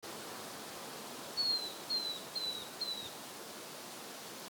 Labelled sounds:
Northern Beardless Tyrannulet (Camptostoma imberbe)
- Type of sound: song
- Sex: male
- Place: Patagonia Roadside Rest Area, Patagonia, AZ, United States
- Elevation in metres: 1200
- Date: 2013-06-02 17:00
- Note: Bird was in a small tree about 20 ft from me. Responded to playback immediately but then proceeded to forage nearby. Background noise from wind and nearby road